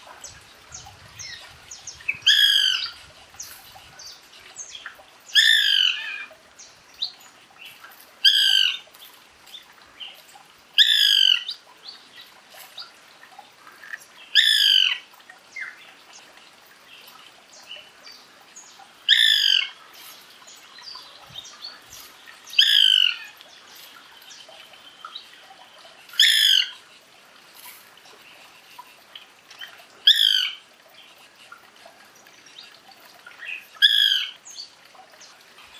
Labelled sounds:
White Woodpecker (Melanerpes candidus)
- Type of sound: alarm call